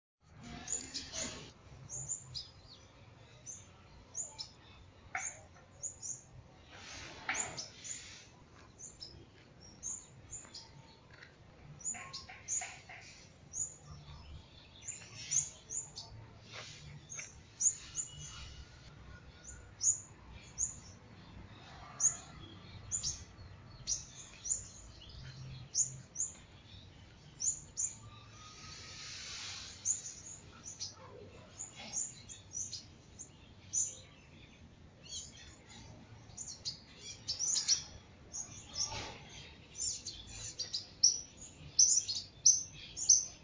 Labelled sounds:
Silver-beaked Tanager (Ramphocelus carbo)
- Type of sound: alarm call, call, song
- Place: Leticia, Leticia, Amazonas, Colombia
- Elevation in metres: 94
- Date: 2021-08-07 08:30